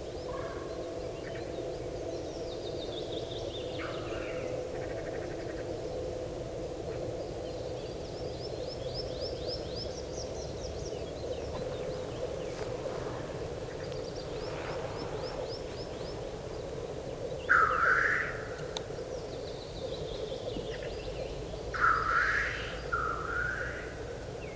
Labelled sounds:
Black Grouse (Lyrurus tetrix)
- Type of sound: song